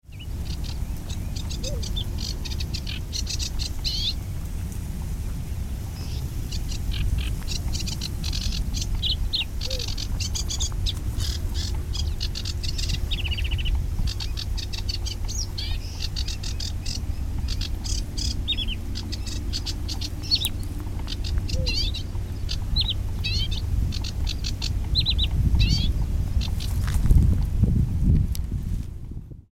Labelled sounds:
Sedge Warbler (Acrocephalus schoenobaenus)
- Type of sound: song
- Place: Paloch Bioremediation System, Upper Nile., South Sudan
- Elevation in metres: 380
- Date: 2017-12-13 10:30
- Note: Recorded as-is in a wetland/reed bed site. Bird concealed in a low acacia tree very close to the water's edge